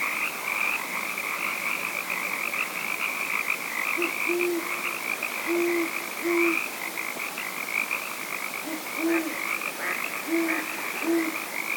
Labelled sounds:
Great Horned Owl (Bubo virginianus)
- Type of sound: song
- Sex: female, male
- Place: San Dimas Canyon, San Gabriel Mountains, Los Angeles County, California, United States
- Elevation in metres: 440
- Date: 2020-02-16 18:11
- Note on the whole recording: Hoots by multiple great horned owls recorded at dusk at a reservoir. Mallards, American coots, western screech owl, and chorus frogs are also audible. Equipment: Sony PCM-M10 and a Sennheiser ME67